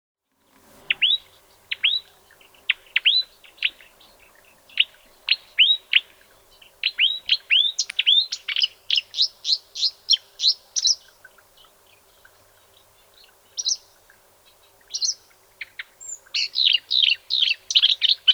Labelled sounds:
Marsh Warbler (Acrocephalus palustris)
- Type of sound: song
- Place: Stange, Hedmark, Norway
- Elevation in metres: 150
- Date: 2018-06-23 21:35